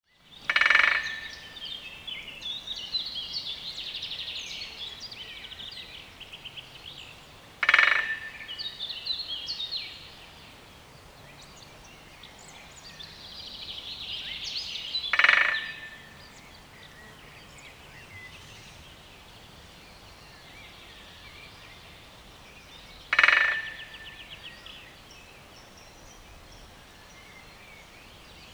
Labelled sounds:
Great Spotted Woodpecker (Dendrocopos major)
- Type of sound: drumming
- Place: Sopron, Sopron–Fertődi, Gyor-Moson-Sopron, Hungary
- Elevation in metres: 240
- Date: 2013-05-06 11:30